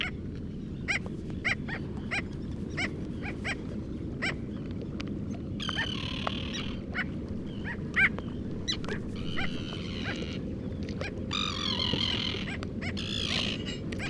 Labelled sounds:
Bridled Tern (Onychoprion anaethetus)
- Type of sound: alarm call
- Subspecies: antarcticus
- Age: adult
- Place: Gayal, Duba, Tabuk Province, Saudi Arabia
- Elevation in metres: 10
- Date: 2021-08-22 13:00